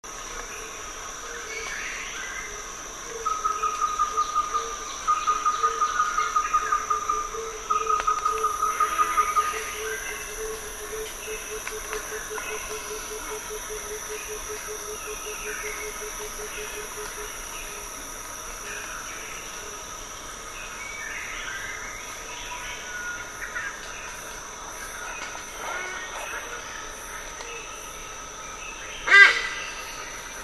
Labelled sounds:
Yellow-throated Tinkerbird (Pogoniulus subsulphureus)
- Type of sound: song
- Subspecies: flavimentum
- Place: Mabira Forest, Uganda
- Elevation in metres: 1285
- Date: 2015-09-05 07:52